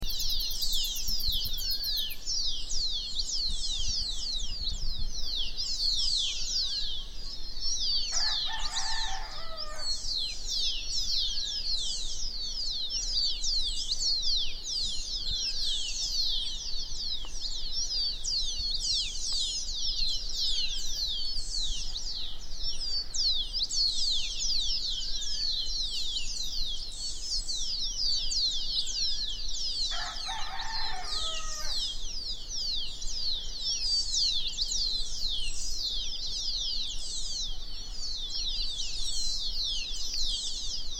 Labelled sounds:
Rufous-collared Sparrow (Zonotrichia capensis)
- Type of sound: dawnsong
- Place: Volcan Baru Summit Road, Panama
- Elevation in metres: 2000
- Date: 2010-12-17 06:20
- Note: Morning chorus of multiple birds- domestic fowl in bg